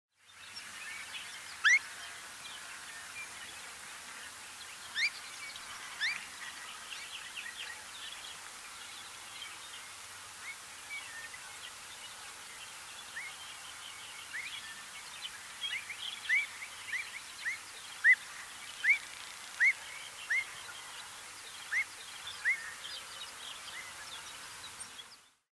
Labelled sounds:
Lark Bunting (Calamospiza melanocorys)
- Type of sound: call
- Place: Van Tassel Rd by Nebraska state line, Torrington, Wyoming, United States
- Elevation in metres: 1300
- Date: 2013-05-18 13:34